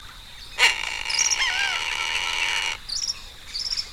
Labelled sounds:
Black-collared Hawk (Busarellus nigricollis)
- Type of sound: call
- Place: Transpantaneira, Mato Grosso, Brazil
- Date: 2005-07-28 07:00
- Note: ID certainty 100%. (Archiv. tape 376 side B track 2 seq. B)